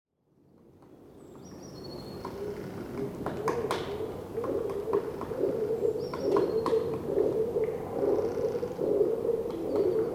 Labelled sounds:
Stock Dove (Columba oenas)
- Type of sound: song
- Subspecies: oenas
- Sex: male
- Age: adult
- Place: Gmina Leoncin (near Leoncin), nowodworski, mazowieckie, Poland
- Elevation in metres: 70
- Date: 2021-03-12 12:00